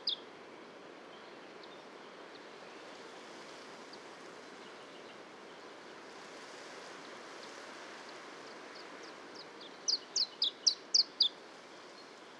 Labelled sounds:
Iberian Chiffchaff (Phylloscopus ibericus)
- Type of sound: song